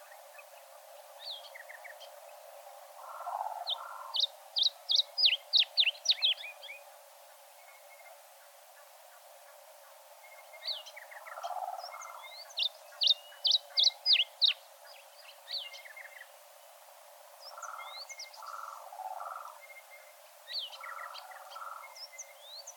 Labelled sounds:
Cape Bunting (Emberiza capensis)
- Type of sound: song